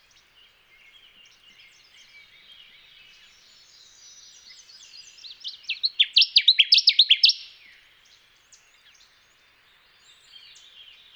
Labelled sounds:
Connecticut Warbler (Oporornis agilis)